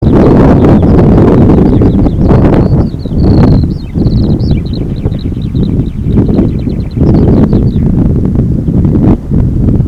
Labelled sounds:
Eurasian Skylark (Alauda arvensis)
- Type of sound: song
- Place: Khonuu, Momskiy Natsional'nyy Ulus, Respublika Sakha (Yakutiya), Russian Federation
- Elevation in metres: 200
- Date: 2021-06-03 16:30